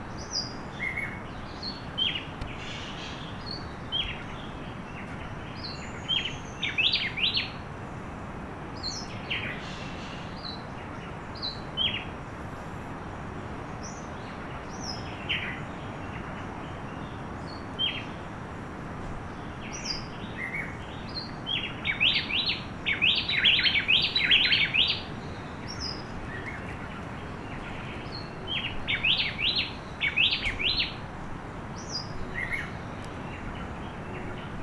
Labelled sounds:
Fawn-breasted Wren (Cantorchilus guarayanus)
- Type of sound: song
- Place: Falls of the Madiera, Pando/Beni, BO, Bolivia
- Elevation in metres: 150
- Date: 2005-10-28 05:53
- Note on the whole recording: track T283. Certainty: 95%. Habitat: Island. Weather: Hot, humid. Perch height: 2m. Distance to observer: 12m. Id-ed by: Voice+sight. Sex of main vocalizer: ?. Number vocalizing: 2